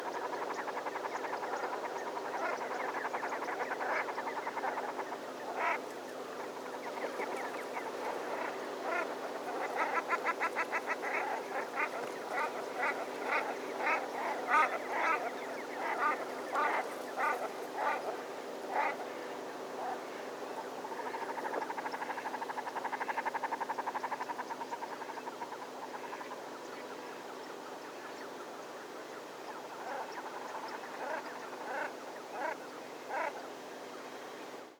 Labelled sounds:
Common Shelduck (Tadorna tadorna)
- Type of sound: call
- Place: Bad Dürkheim (near Bockenheim an der Weinstraße), Rheinland-Pfalz, Germany
- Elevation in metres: 130
- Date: 2020-03-08 10:00